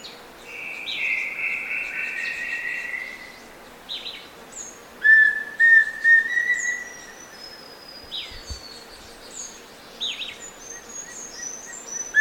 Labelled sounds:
Pheasant Cuckoo (Dromococcyx phasianellus)
- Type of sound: song